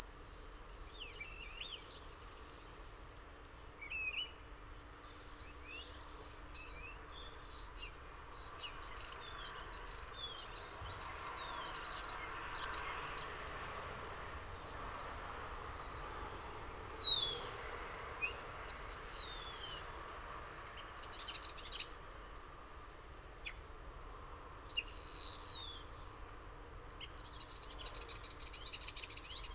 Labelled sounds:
Common Starling (Sturnus vulgaris)
- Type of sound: song
- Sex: male
- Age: adult
- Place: Rosslare Harbour, Wexford, County Wexford, Ireland
- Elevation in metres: 20
- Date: 2024-01-12 08:00